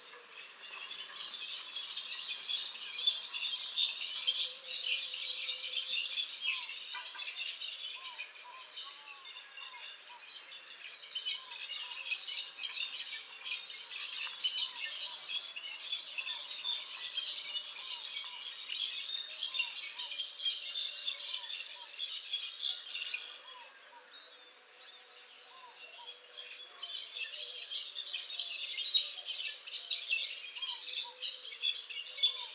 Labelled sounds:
Brown-backed Solitaire (Myadestes occidentalis)
- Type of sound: song